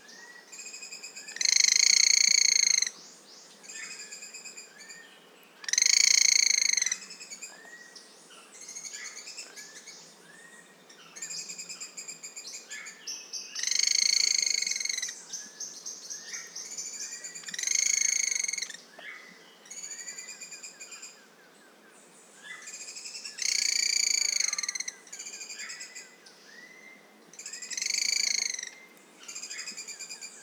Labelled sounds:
Drab-breasted Bamboo Tyrant (Hemitriccus diops)
- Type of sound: song
- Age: adult
- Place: Mata da torre, Brazil
- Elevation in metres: 1100
- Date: 2023-09-14 10:19